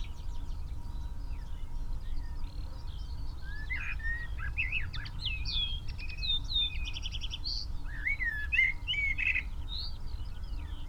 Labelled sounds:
Song Thrush (Turdus philomelos)
- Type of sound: song